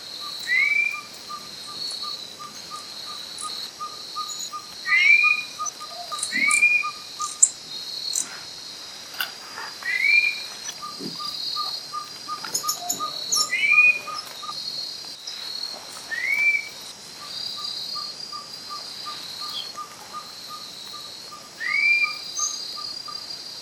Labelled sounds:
Planalto Tyrannulet (Phyllomyias fasciatus)
- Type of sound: call
- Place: Santa Rita do Novo Destino, Goiás, Chácara Jayrson, Brazil
- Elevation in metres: 500
- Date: 2020-06-10 8:11